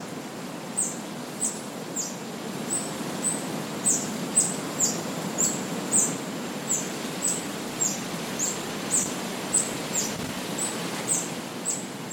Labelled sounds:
Blue-chested Hummingbird (Polyerata amabilis)
- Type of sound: song
- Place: Santa Fé, Provincia de Veraguas, Panama
- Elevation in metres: 600
- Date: 2019-02-22 16:16
- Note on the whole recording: I saw only the silhouette of this hummingbird. A windy day